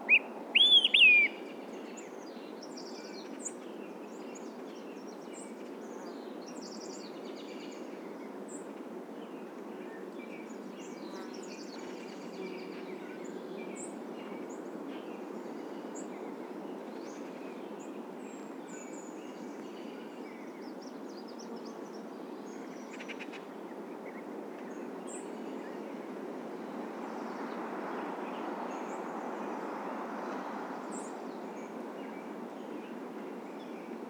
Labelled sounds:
Olive-sided Flycatcher (Contopus cooperi)
- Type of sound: song